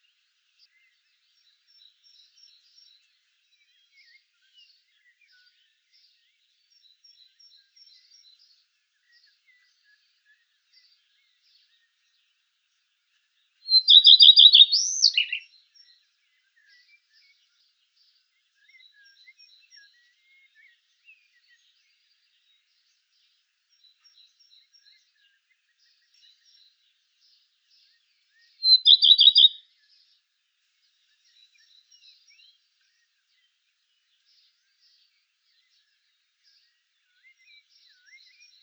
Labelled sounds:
Common Redstart (Phoenicurus phoenicurus)
- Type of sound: song